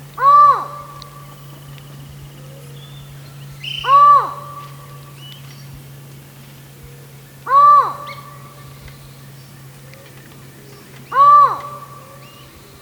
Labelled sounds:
Collared Forest Falcon (Micrastur semitorquatus)
- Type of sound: call
- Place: Fazenda São José access road, MT, Brazil
- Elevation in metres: 260
- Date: 2022-07-28 06:31